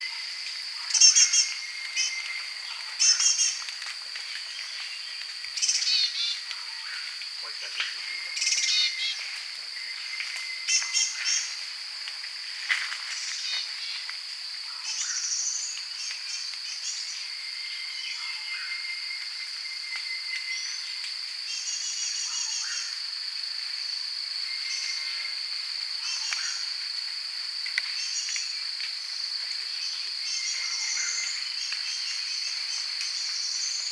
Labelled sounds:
White-bellied Erpornis (Erpornis zantholeuca)
- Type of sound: call
- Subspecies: tyrannulus
- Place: Jianfengling, Hainan Sheng, China
- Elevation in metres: 900
- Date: 2018-12-07 07:00